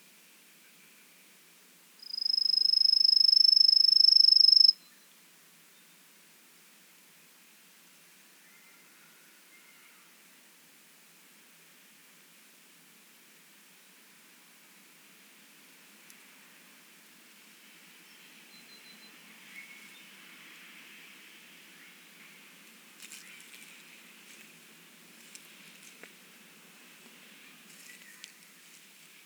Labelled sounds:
Chipping Sparrow (Spizella passerina)
- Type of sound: song